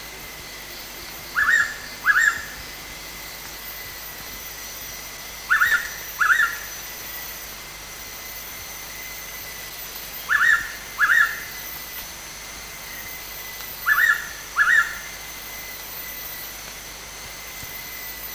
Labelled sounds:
Blue-winged Pitta (Pitta moluccensis)
- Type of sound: song
- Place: Khao Nor Chu Chi, Krabi, Thailand
- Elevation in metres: 70
- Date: 1988-04-27 07:15